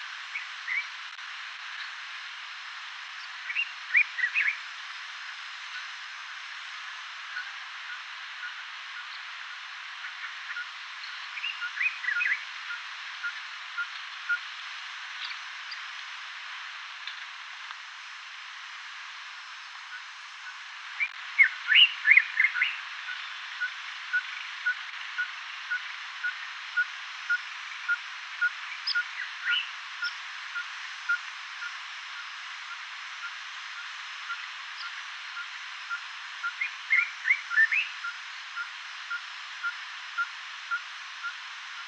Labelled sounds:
Red-fronted Tinkerbird (Pogoniulus pusillus)
- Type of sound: song